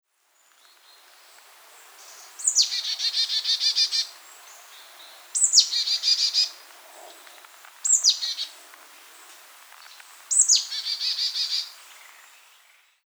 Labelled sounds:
Marsh Tit (Poecile palustris)
- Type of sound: alarm call
- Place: Naturpark Stromberg-Heuchelberg, Baden-Württemberg, Germany
- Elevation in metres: 360
- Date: 2014-09-21
- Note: Alarming at me. Late morning in mixed forest